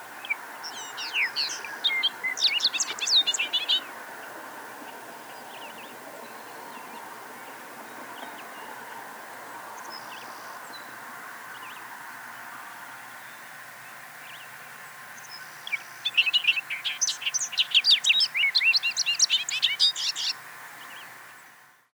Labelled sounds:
Bobolink (Dolichonyx oryzivorus)
- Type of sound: song